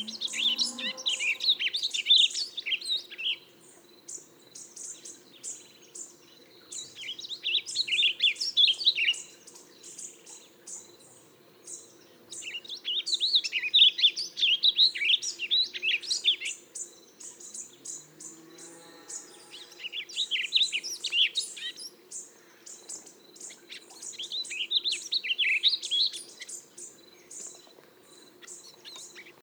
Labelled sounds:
Warbling Vireo (Vireo gilvus)
- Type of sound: song